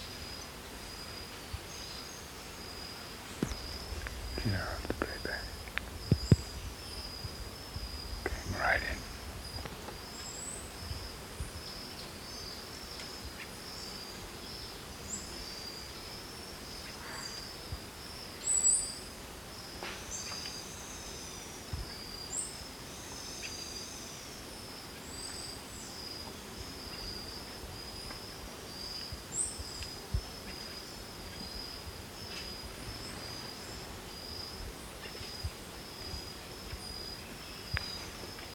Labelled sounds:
Golden-breasted Fruiteater (Pipreola aureopectus)